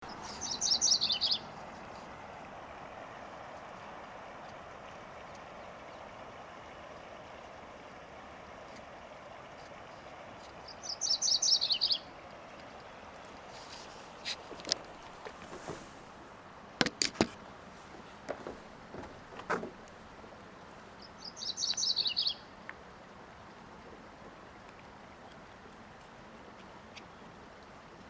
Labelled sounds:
MacGillivray's Warbler (Geothlypis tolmiei)
- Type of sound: song
- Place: Estes Park, Larimer County, Colorado, United States
- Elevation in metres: 2800
- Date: 2016-06-18 07:00